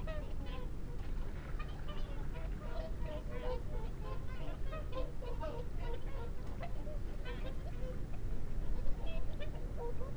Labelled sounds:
Whooper Swan (Cygnus cygnus)